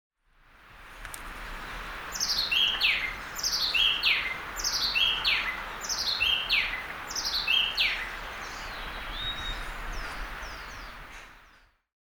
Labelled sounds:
House Wren (Troglodytes aedon)
- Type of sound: song
- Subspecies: albicans
- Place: Puerto Lopez, Puerto Lopez, Manabí, Ecuador
- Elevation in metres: 0
- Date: 2021-12-06 07:30